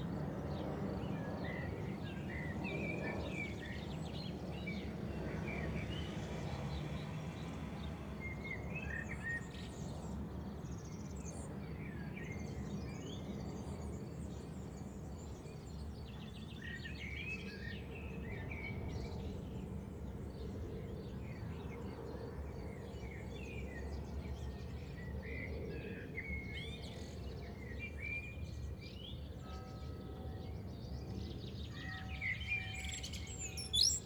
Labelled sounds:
Common Blackbird (Turdus merula)
- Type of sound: song